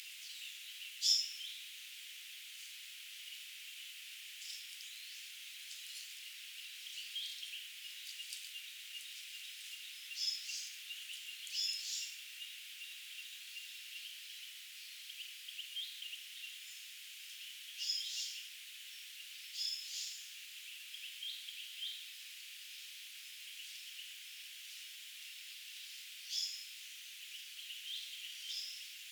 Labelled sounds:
Blue-mantled Crested Flycatcher (Trochocercus cyanomelas)
- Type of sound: call
- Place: Funo camp, Chita Forest, southern Udzungwa Scarp, Tanzania
- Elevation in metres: 896
- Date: 2019-07-06 15:39